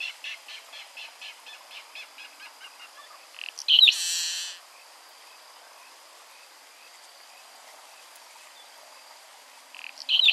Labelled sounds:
Seaside Sparrow (Ammospiza maritima)
- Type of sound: song